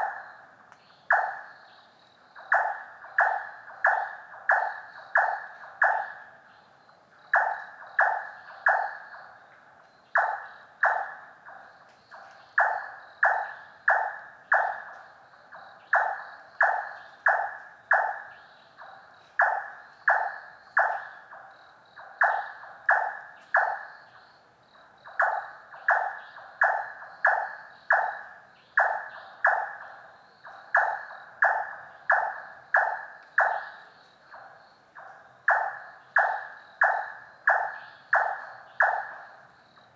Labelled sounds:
Large-tailed Nightjar (Caprimulgus macrurus)
- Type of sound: song